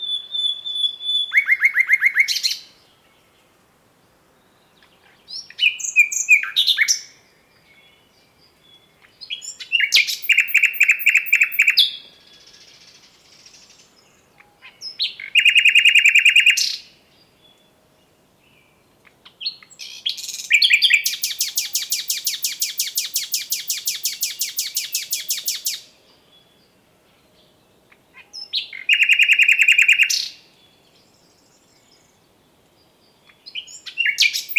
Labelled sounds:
Common Nightingale (Luscinia megarhynchos)
- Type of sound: song